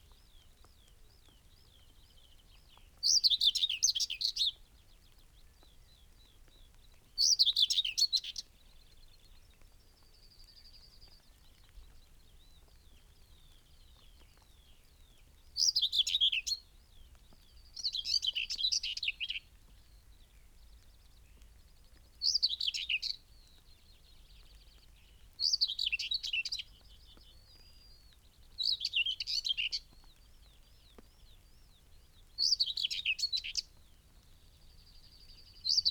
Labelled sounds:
Common Whitethroat (Curruca communis)
- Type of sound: song